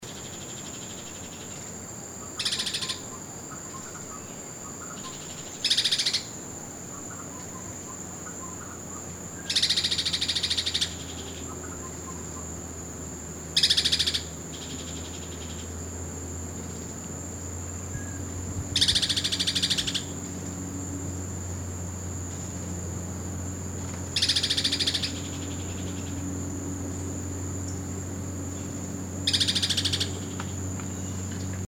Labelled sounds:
Zeledon's Antbird (Percnostola zeledoni)
- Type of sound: call
- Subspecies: berlepschi
- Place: El Oro: Reserva Buenaventura 9 km WNW Piñas, Ecuador
- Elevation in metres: 650
- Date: 2010-08-04 16:30
- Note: Pair. Humid forest